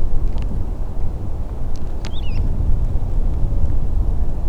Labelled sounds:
Woodlark (Lullula arborea)
- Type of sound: nocturnal flight call
- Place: Fléron, Liège, Wallonie, Belgium
- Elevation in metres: 200
- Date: 2024-02-29 00:33